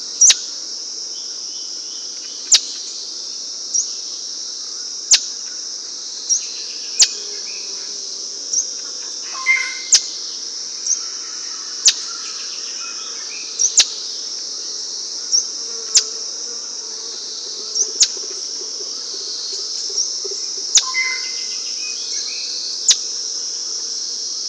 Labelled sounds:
Scaly-breasted Cupwing (Pnoepyga albiventer)
- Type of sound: call